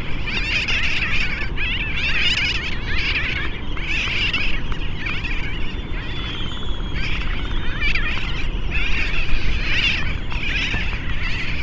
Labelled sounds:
Sooty Tern (Onychoprion fuscatus)
- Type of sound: flight call